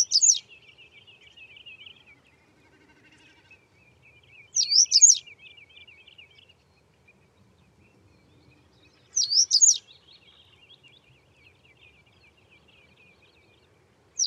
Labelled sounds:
Citrine Wagtail (Motacilla citreola)
- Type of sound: song